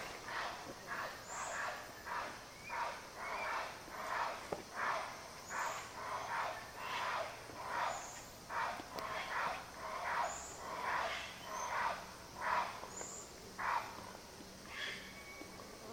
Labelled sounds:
Buff-headed Coucal (Centropus milo)
- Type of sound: call
- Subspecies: milo
- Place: Mt Austen, Guadalcanal, Solomon Islands
- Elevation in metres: 380
- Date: 2018-09-21 08:30
- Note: Quite vocal here today, I saw at least 5 birds; there were 3 here making a great noise, and the call is very varied, i have not yet managed to get the deep typical Centropus type hooting